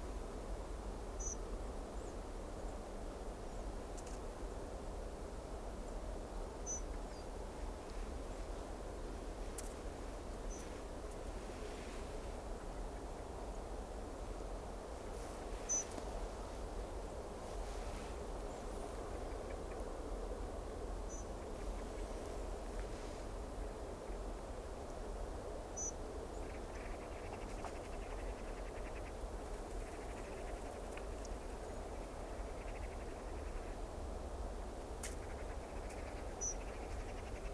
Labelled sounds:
Dunnock (Prunella modularis)
- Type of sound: call